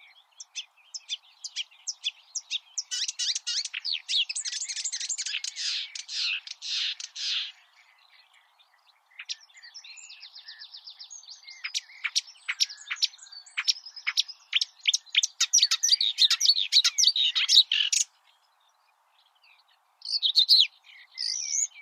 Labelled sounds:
Marsh Warbler (Acrocephalus palustris)
- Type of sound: song